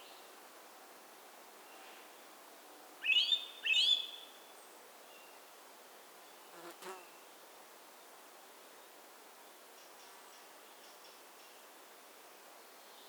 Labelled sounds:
Song Thrush (Turdus philomelos)
- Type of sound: song